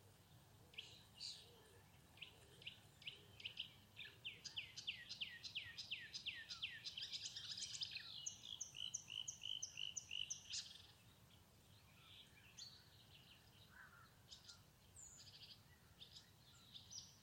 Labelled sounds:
Marsh Warbler (Acrocephalus palustris)
- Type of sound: song